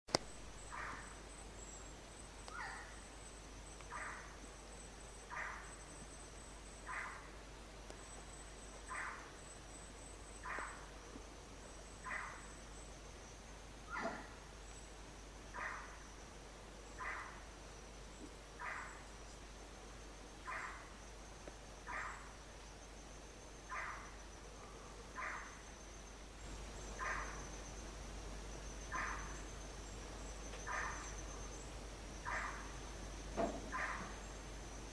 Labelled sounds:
Hornbill Friarbird (Philemon yorki)
- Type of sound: call
- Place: Cassowary House, Kuranda, Queensland, Australia
- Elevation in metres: 360
- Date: 2015-01-09 05:30
- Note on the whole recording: This is the dawn song, I have only ever heard this then, seems to be analogous to New Britain Friarbird which has a pre-dawn song. Today you can hear single typical friarbird notes in the series which confirms the identity. Recording unfortunately partly in mono due to tape fault